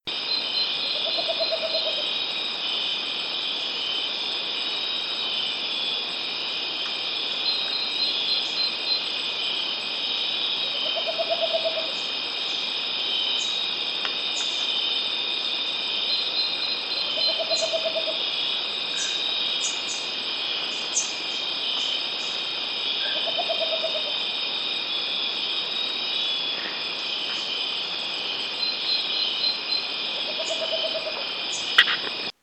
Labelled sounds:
Tropical Screech Owl (Megascops choliba)
- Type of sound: call
- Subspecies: cruciger
- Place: Wildsumaco, 5km NW Guagua Sumaco, Napo, Ecuador
- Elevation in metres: 1350
- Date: 2012-08-26 19:20
- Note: After playback of Foothill (Rio Napo) Screech-Owl. Seen very well in flashlight